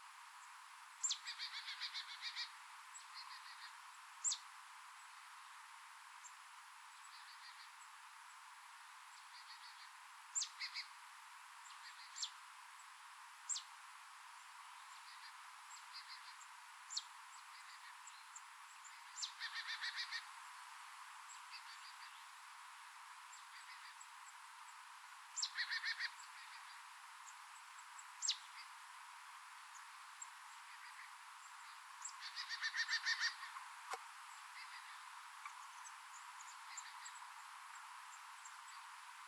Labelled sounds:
Marsh Tit (Poecile palustris)
- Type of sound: call